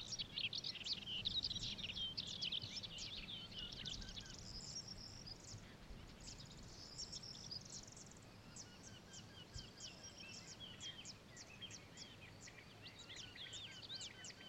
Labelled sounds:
Eurasian Wryneck (Jynx torquilla)
- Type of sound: song